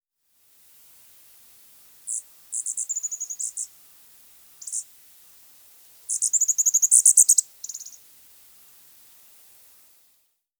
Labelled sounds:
Costa's Hummingbird (Calypte costae)
- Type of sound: flight call
- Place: Corral Canyon Trail, Campo, San Diego County, California, United States
- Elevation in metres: 950
- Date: 2023-06-03 07:58